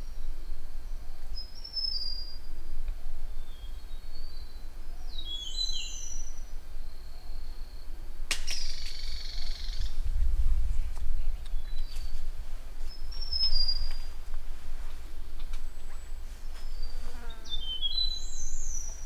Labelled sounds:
Mountain Tailorbird (Phyllergates cucullatus)
- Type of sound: song